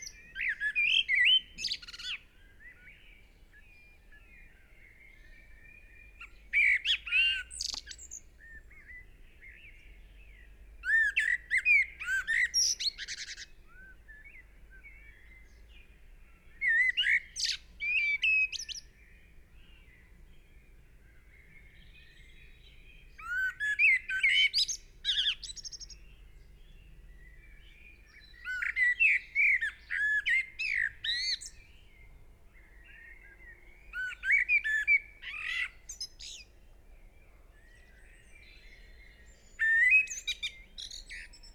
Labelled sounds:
Common Blackbird (Turdus merula)
- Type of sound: song